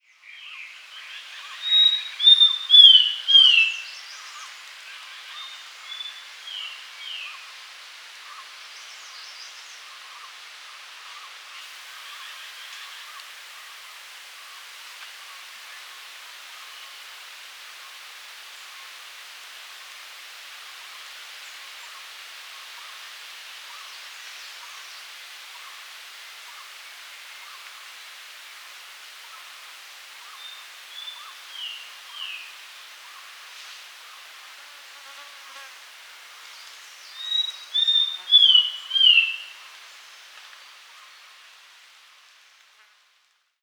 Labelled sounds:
Black-winged Cuckooshrike (Lalage melaschistos)
- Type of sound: song
- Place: Doi Lang West Slope, Doi Pha Hom Pok National Park, Fang, Chiang Mai, Thailand
- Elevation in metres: 1600
- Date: 2023-04-12 10:33